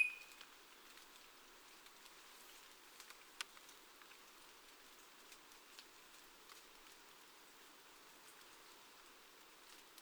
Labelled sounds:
Rufous Scrubbird (Atrichornis rufescens)
- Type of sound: song